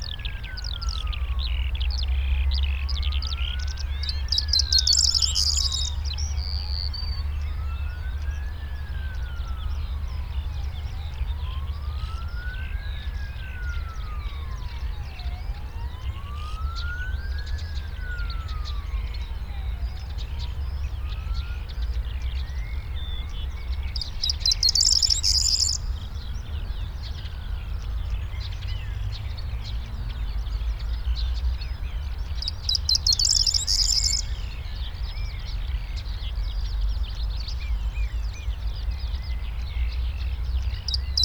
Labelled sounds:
Corn Bunting (Emberiza calandra)